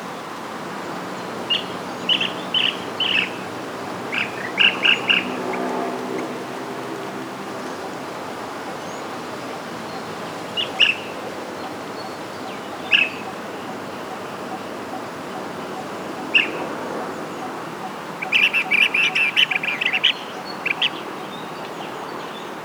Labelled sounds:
Blue-tailed Bee-eater (Merops philippinus)
- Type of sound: call
- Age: adult
- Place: eBird hotspot: Rama IX Park (Suan Luang Rama IX), Thailand
- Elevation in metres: 0
- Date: 2024-02-25 16:00